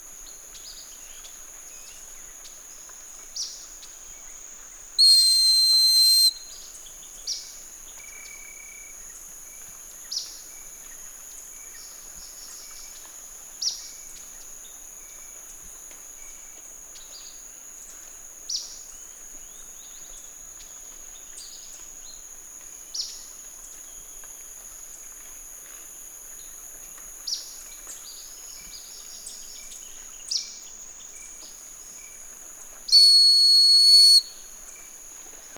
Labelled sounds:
Semiplumbeous Hawk (Leucopternis semiplumbeus)
- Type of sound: call
- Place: La Union Road, 6.5 km NW of Alto Tambo, Esmeraldas, Ecuador
- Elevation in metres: 650
- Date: 2011-07-31 09:00